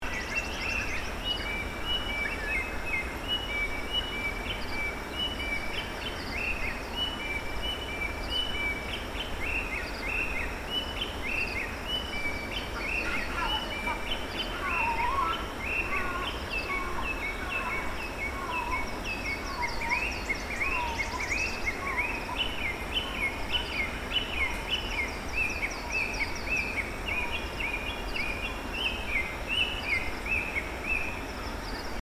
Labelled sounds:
African Thrush (Turdus pelios)
- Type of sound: song
- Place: Lobeke National Park, Headquarters, Mambele, Cameroon
- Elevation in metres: 550
- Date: 2019-03-15 08:30
- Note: One male heard on forest edge near the house where we rested. Recording distance was 15 meters for me